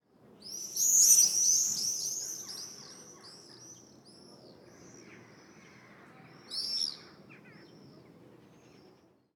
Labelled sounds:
Common Swift (Apus apus)
- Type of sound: flight call
- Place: Arrondissement d'Arles (near Arles), Bouches-du-Rhône, Provence-Alpes-Côte d'Azur, France
- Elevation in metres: 20
- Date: 2021-05-30 19:30